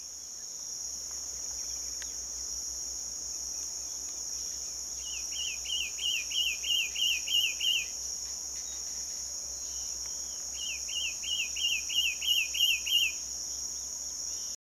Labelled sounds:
Lemon-chested Greenlet (Hylophilus thoracicus)
- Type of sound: song
- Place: São João da Barra, Rio de Janeiro, Brazil
- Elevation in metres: 0
- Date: 2013-09-26 08:30
- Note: Specimen viewed on a typical sandbank vegetation (Restinga)